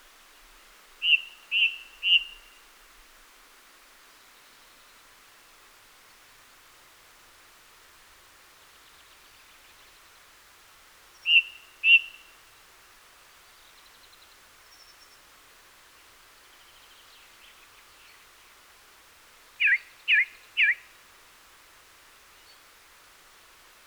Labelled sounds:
Ring Ouzel (Turdus torquatus)
- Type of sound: song